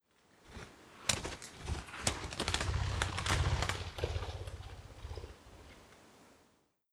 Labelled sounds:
Hazel Grouse (Tetrastes bonasia)
- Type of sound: wing flutter
- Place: Häggnäs, Vindeln Municipality, Västerbottens län, Sweden
- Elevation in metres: 130
- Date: 2021-10-12 16:00